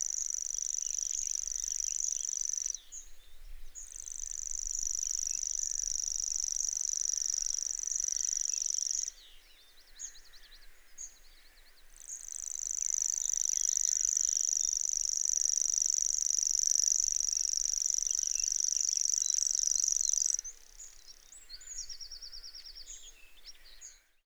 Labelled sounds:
Common Grasshopper Warbler (Locustella naevia)
- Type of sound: song